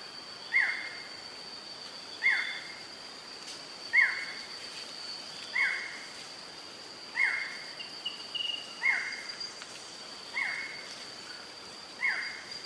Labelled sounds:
Barred Forest Falcon (Micrastur ruficollis)
- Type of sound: song